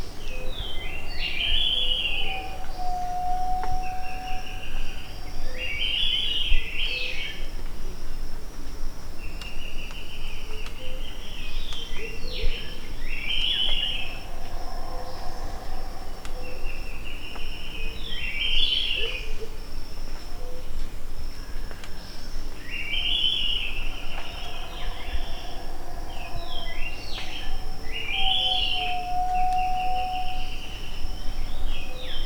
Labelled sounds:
Slaty-breasted Tinamou (Crypturellus boucardi)
- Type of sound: song
- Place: Pooks Hill Lodge (near Springfield), Cayo District, Belize
- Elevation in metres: 90
- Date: 2023-04-21 07:08